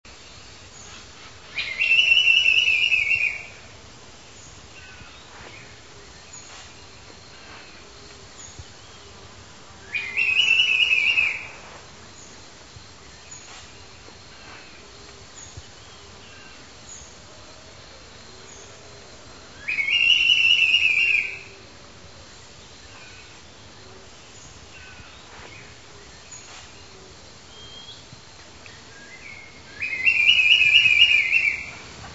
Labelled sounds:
Bright-rumped Attila (Attila spadiceus)
- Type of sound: song
- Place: Bajo Trail, Chan Chich, Belize
- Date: 2000-03-28